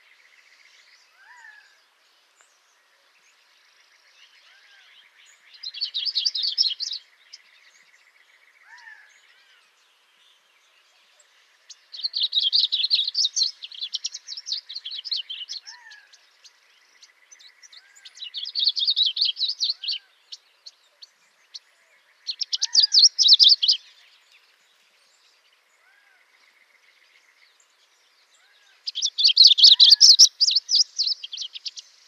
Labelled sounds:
Audubon's Warbler (Setophaga auduboni)